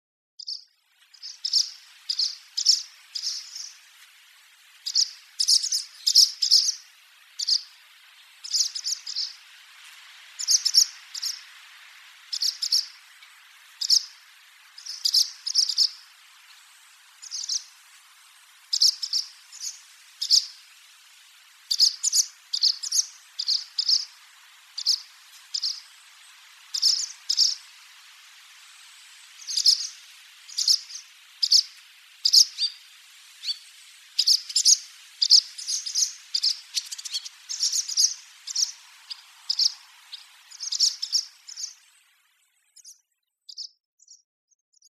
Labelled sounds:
Barn Swallow (Hirundo rustica)
- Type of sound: alarm call
- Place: Laarne, East Flanders, Flemish Region, Belgium
- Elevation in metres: 10
- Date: 2008-08-03 16:00
- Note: Locatie: Kalken dorp, tuin in woongebied